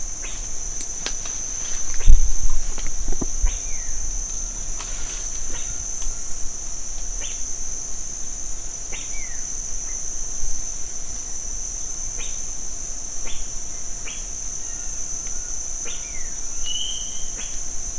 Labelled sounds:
Salvin's Curassow (Mitu salvini)
- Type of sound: call
- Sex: female
- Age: adult
- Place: RN La Isla Escondida, Colombia
- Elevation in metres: 850
- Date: 2023-05-10 11:00
- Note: femle made the call from below as soon as she saw us. Male in the tree stopped singing